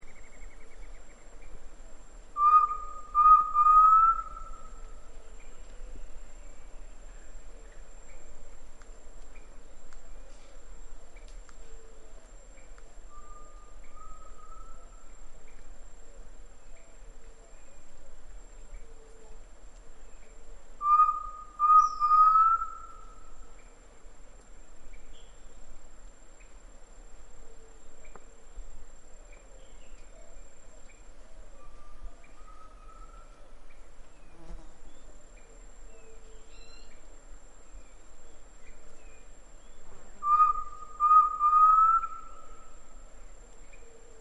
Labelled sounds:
Undulated Tinamou (Crypturellus undulatus)
- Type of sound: song
- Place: Pantanal Wildlife Center, MT, Brazil
- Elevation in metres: 110
- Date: 2011-09-02 17:04
- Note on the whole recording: Natural three-note song from an unseen bird. Habitat is tropical deciduous woodland